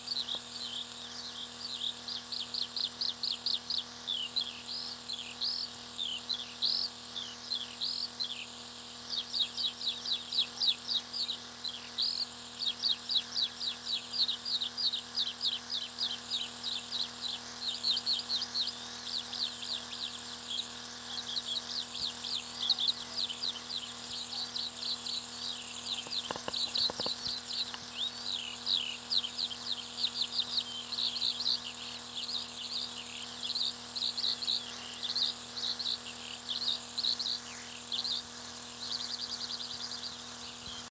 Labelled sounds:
Eurasian Skylark (Alauda arvensis)
- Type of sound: song